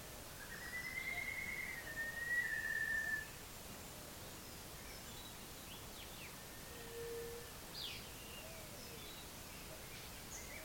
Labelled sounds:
Little Tinamou (Crypturellus soui)
- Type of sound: song